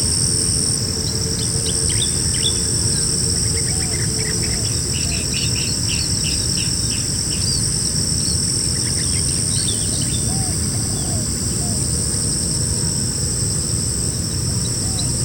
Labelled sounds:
Striated Grassbird (Megalurus palustris)
- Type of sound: song